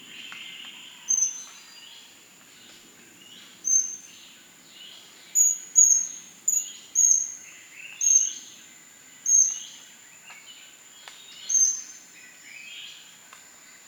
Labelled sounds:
Oriental Dwarf Kingfisher (Ceyx erithaca)
- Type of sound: call